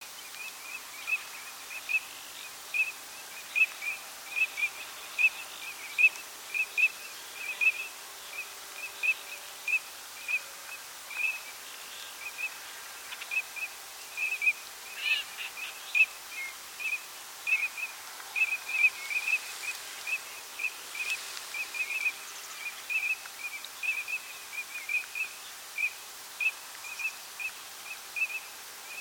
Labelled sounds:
Eurasian Teal (Anas crecca)
- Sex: female, male
- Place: Gmina Police (near Police), policki, Województwo zachodniopomorskie, Poland
- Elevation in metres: 0
- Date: 2019-03-01 10:00